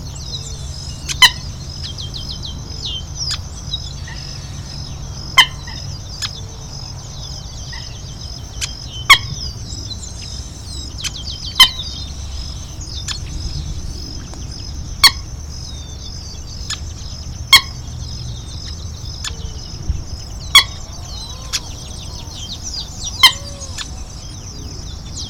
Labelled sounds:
Purple Gallinule (Porphyrio martinica)
- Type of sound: call